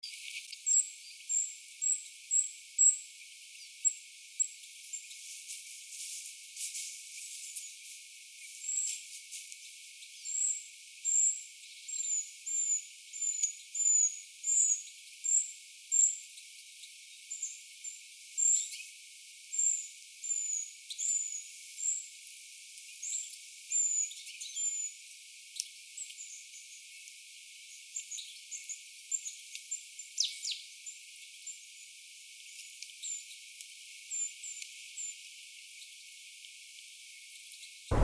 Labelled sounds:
Eurasian Treecreeper (Certhia familiaris)
- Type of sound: call
- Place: Cheboksary, gorod Cheboksary, Республика Чувашская - Чувашия, Russian Federation
- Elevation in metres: 190
- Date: 2014-04-03 13:30